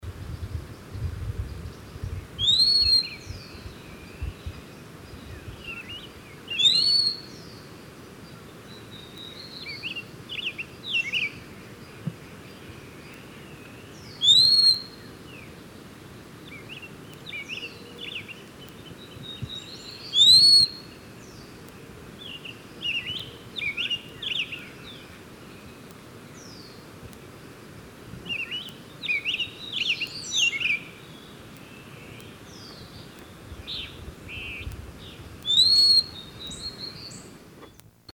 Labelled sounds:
Plumbeous-backed Thrush (Turdus reevei)
- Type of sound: call, song
- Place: Loja: Tambo Negro 10 km E Macará, Ecuador
- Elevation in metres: 650
- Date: 1991-02-04